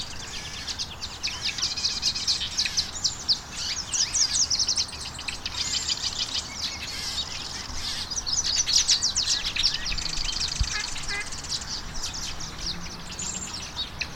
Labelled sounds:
Violet-green Swallow (Tachycineta thalassina)
- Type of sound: call